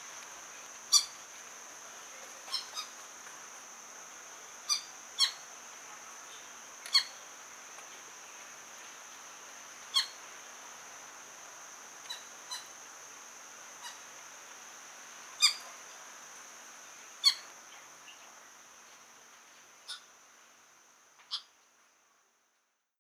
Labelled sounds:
Green Wood Hoopoe (Phoeniculus purpureus)